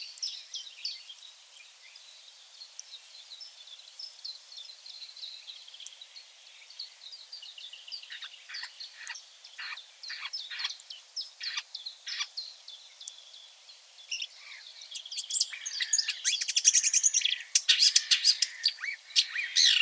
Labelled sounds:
Marsh Warbler (Acrocephalus palustris)